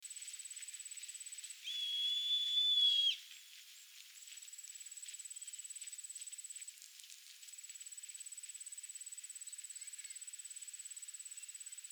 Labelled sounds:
Swainson's Hawk (Buteo swainsoni)
- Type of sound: call
- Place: Lafayette, Boulder, Colorado, United States
- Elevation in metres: 1600
- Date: 2014-08-14 17:46
- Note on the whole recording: Juvenile (hatch-year) Swainson's Hawk. Some human voices and footprints, plus road noise, are audible in this recording